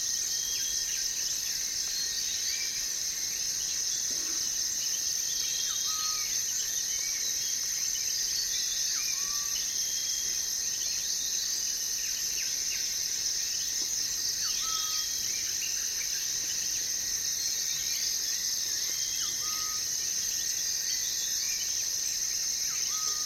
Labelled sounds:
Dark-throated Oriole (Oriolus xanthonotus)
- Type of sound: song